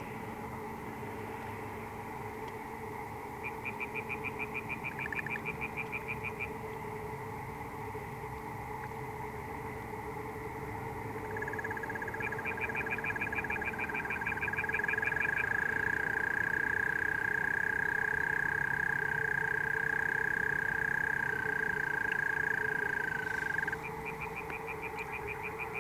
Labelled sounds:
European mole cricket (Gryllotalpa gryllotalpa)
- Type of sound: calling song